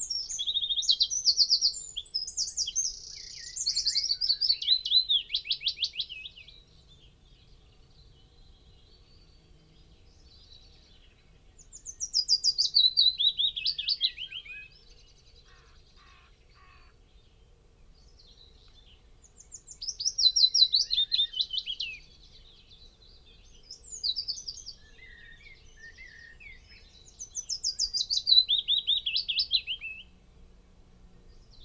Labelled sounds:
Willow Warbler (Phylloscopus trochilus)
- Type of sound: song